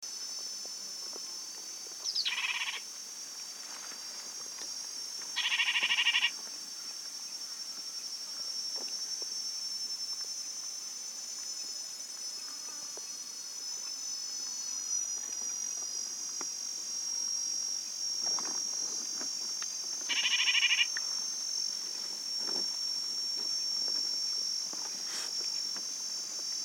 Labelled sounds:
Ashy Tit (Melaniparus cinerascens)
- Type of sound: call
- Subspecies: cinerascens
- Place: Benfontijn Gamereserve, Lejweleputswa, Free State, South Africa
- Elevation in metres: 1200
- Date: 2013-02-01